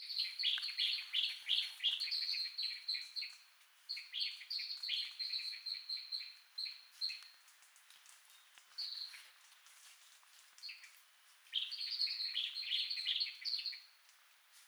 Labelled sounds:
Grey Apalis (Apalis cinerea)
- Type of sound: song
- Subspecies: cinerea
- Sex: female, male
- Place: Gatamaiyu Forest Reserve, Kiambu County, Kenya
- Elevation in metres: 2300
- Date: 2018-09-09 10:45